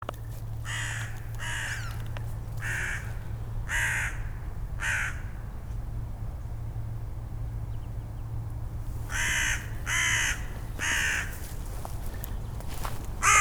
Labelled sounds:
Hooded Crow (Corvus cornix)
- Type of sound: alarm call
- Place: Noyabrsk, Gorod Noyabr'sk, Yamalo-Nenetskiy, Russian Federation
- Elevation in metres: 90
- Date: 2018-06-04 08:00